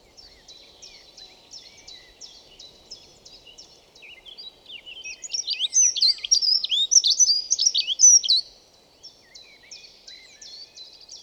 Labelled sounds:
Dunnock (Prunella modularis)
- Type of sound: song